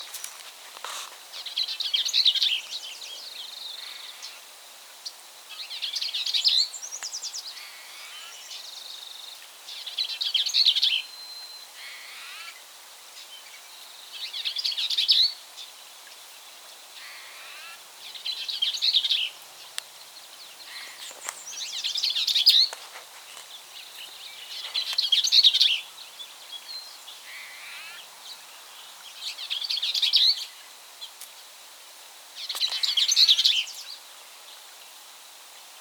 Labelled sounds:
Bell's Vireo (Vireo bellii)
- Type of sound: song
- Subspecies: pusillus
- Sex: male
- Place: Murrieta Creek, Riverside County, California, United States
- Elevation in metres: 360
- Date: 2016-04-17 10:30
- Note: Singing from narrow, willow riparian. Baccharis, cottonwood, eucalyptus, tamarisk also present. High pass filter (2000Hz, 12dB rolloff). Amplified (25dB)